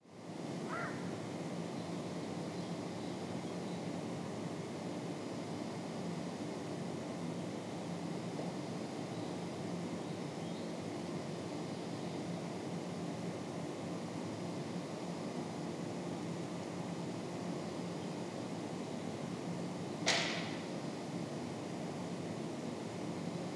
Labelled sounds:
Black-crowned Night Heron (Nycticorax nycticorax)
- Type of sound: nocturnal flight call
- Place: Cordes-sur-Ciel, Tarn, Occitanie, France
- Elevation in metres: 280
- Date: 2021-03-25 03:45
- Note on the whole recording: High-pass filtered (250Hz, 6dB). d100 + pro mini parabolic